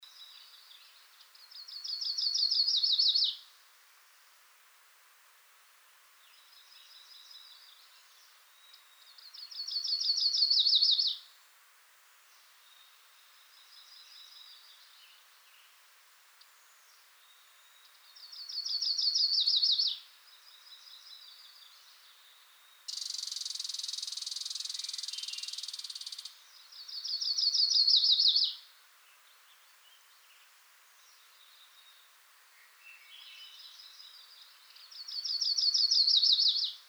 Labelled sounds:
Audubon's Warbler (Setophaga auduboni)
- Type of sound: song
- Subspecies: auduboni
- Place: Jasper National Park (near Jasper), Division No. 15, Alberta, Canada
- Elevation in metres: 1100
- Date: 2014-06-12 05:39